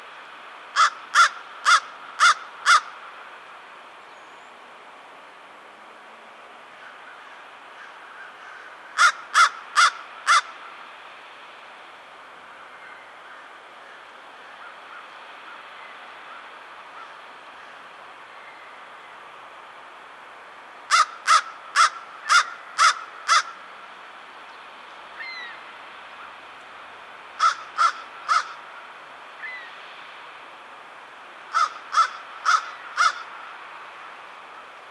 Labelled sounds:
American Crow (Corvus brachyrhynchos)
- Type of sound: call
- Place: Sainte-Anne-de-Bellevue, Montreal, Quebec, Canada
- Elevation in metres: 30
- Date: 2014-04-07 17:45